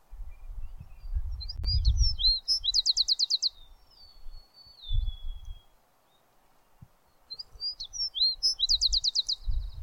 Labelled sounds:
American Tree Sparrow (Spizelloides arborea)
- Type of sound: song
- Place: Salmon Lake, Nome Census Area, Alaska, United States
- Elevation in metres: 140
- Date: 2017-06-04 07:30